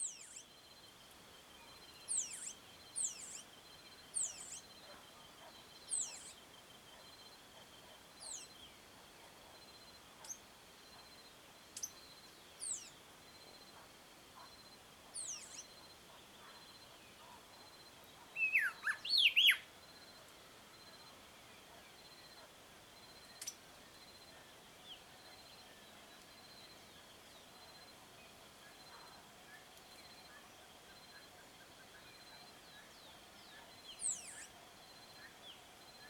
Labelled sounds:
Moustached Wren (Pheugopedius genibarbis)
- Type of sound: song
- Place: Fazenda Estiva - Dom Joaquim, Minas Gerais, Brazil
- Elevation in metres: 650
- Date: 2013-08-26 09:00
- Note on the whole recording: After playing playback, the bird changed your typical song for a different call